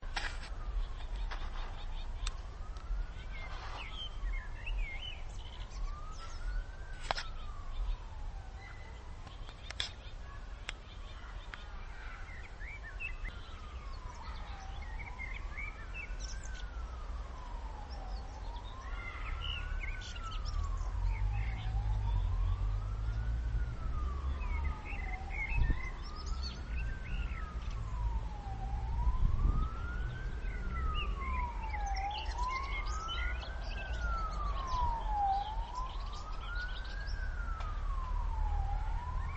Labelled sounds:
Common Whitethroat (Curruca communis)
- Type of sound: call, song
- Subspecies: communis
- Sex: male
- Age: adult
- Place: Gmina Kęty (near Kęty), Powiat oświęcimski, Małopolskie, Poland
- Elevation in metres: 280
- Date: 2021-05-21 18:30
- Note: singing from bushes by the canal near the railway line